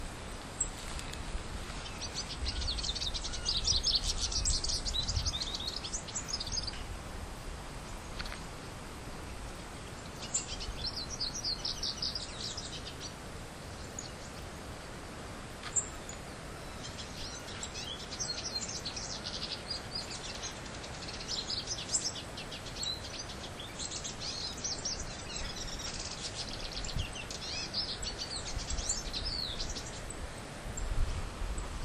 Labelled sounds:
Hooded Siskin (Spinus magellanicus)
- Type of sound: song
- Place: Trilha do Talha-Mar, PARNA Lagoa do Peixe, Tavares, Rio Grande do Sul, Brazil
- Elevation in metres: 0
- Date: 2013-10-25 12:00
- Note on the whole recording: In pine grove adjacent to the Lagoa do Peixe